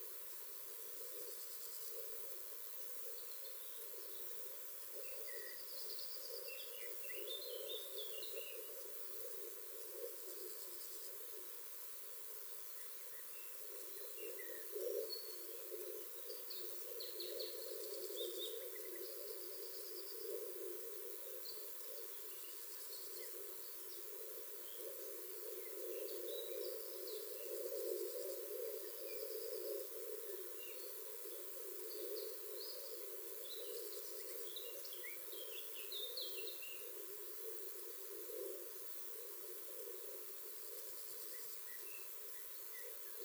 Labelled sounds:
Eurasian Blackcap (Sylvia atricapilla)
- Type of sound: song